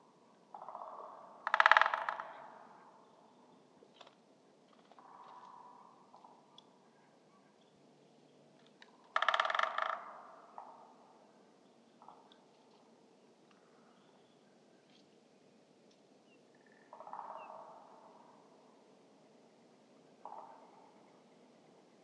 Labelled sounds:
Great Spotted Woodpecker (Dendrocopos major)
- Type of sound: drumming
- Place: Vindeln, Vindeln Municipality, Västerbottens län, Sweden
- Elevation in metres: 170
- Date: 2022-01-26 09:00